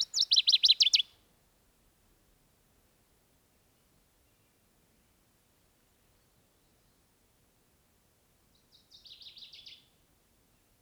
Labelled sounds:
Northern Waterthrush (Parkesia noveboracensis)
- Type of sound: song